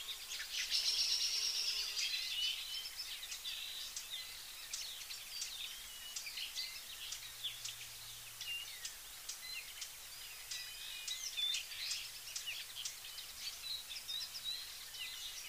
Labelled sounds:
Common Linnet (Linaria cannabina)